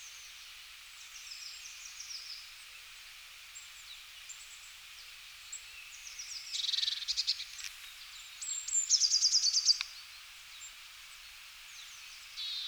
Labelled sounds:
Willow Tit (Poecile montanus)